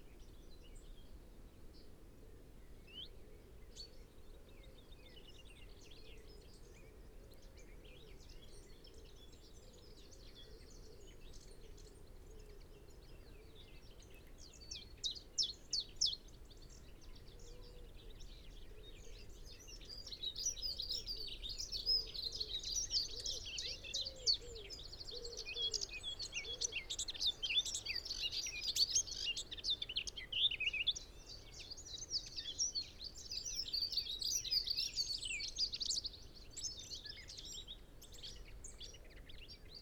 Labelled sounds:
Common Chiffchaff (Phylloscopus collybita)
- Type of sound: song